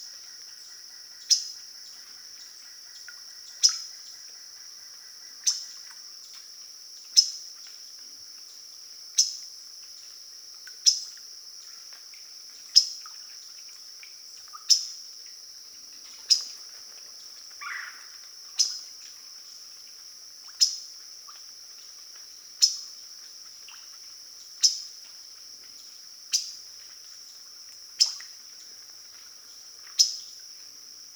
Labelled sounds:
Northern Waterthrush (Parkesia noveboracensis)
- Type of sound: call